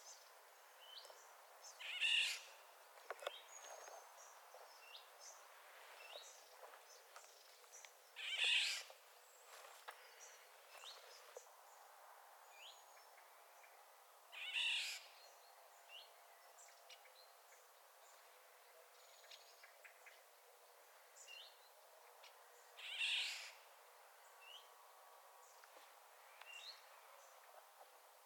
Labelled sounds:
Eurasian Golden Oriole (Oriolus oriolus)